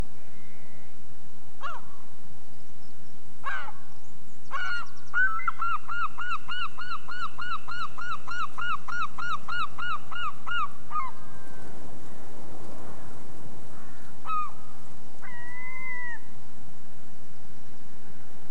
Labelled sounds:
European Herring Gull (Larus argentatus)
- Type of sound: call
- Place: Barleycove, County Cork, Ireland
- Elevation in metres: 0
- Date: 2022-08-16 07:00